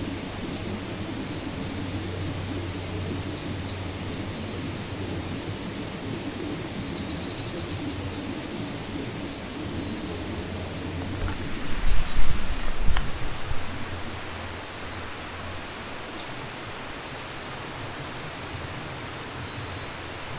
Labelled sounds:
Tablas Fantail (Rhipidura sauli)
- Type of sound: masl call